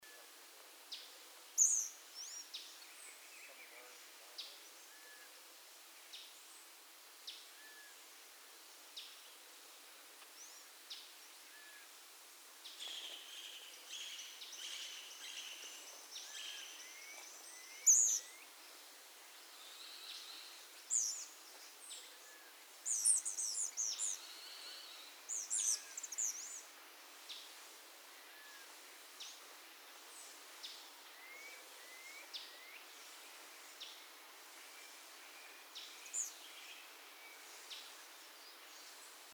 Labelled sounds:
Variegated Flycatcher (Empidonomus varius)
- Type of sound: call
- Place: Hotel Donati, Itatiaia NP, Rio de Janeiro state, Brazil
- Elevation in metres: 950
- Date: 2006-11-16 08:00
- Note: Natural vocalizations from pair at edge of opening beside montane forest. Some duetting